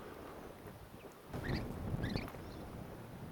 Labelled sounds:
African Crimson-winged Finch (Rhodopechys alienus)
- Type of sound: flight call
- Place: Oukaimeden, Al Haouz, Marrakesh-Safi, Morocco
- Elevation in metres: 2600
- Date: 2022-03-04 09:00